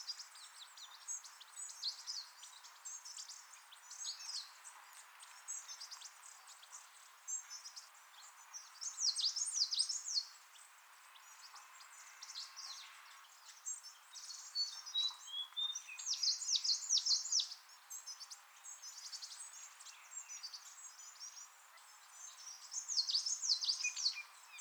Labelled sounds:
Blyth's Leaf Warbler (Phylloscopus reguloides)